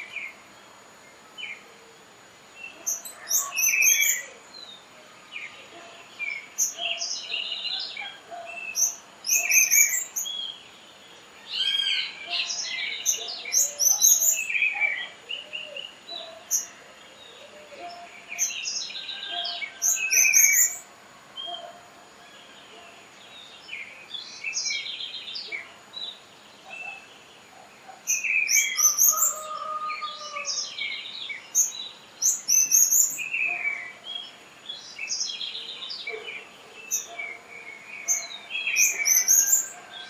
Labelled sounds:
Crowned Slaty Flycatcher (Griseotyrannus aurantioatrocristatus)
- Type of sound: song